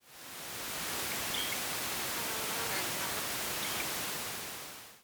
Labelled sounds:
Iberian Grey Shrike (Lanius meridionalis)
- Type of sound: flight call
- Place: Tanoeiro, Castro Marim, Faro, Portugal
- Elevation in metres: 80
- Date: 2020-09-09 19:13